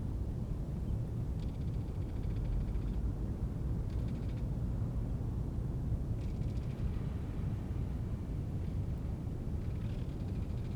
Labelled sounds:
Belted Kingfisher (Megaceryle alcyon)